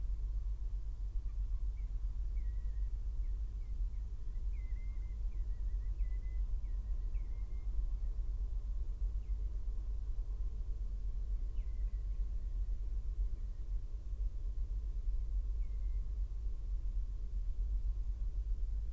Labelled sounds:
Common Redshank (Tringa totanus)
- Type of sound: nocturnal flight call
- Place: Great Britain, North Yorkshire, England, United Kingdom
- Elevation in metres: 30
- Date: 2020-08-14 23:00